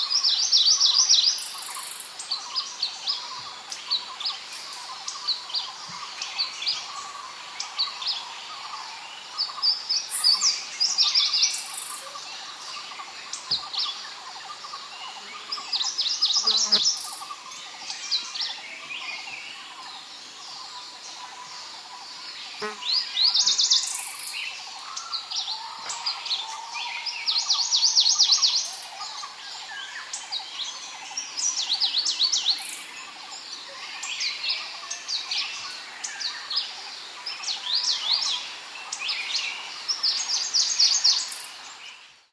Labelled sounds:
Claudia's Leaf Warbler (Phylloscopus claudiae)
- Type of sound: song